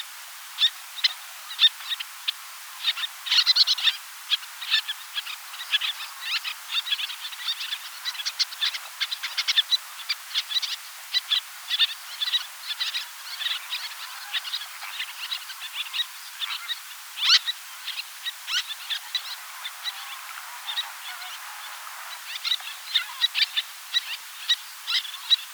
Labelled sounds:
Little Tern (Sternula albifrons)
- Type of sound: call, flight call
- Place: Saintes-Maries-de-la-Mer, Bouches-du-Rhône, Provence-Alpes-Côte d'Azur, France
- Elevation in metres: 0
- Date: 2017-05-26 20:00